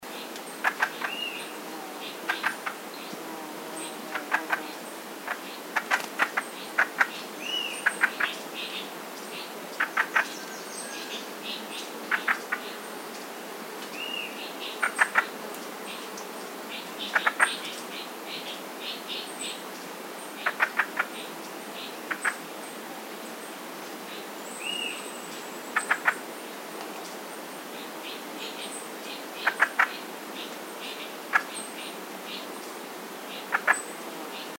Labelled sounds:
Chestnut-breasted Wren (Cyphorhinus thoracicus)
- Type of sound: call
- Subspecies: thoracicus
- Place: Peru ACP Abra Patricia-Alto Nieva, San Martín, Peru
- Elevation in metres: 2100
- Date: 2008-05-18 09:17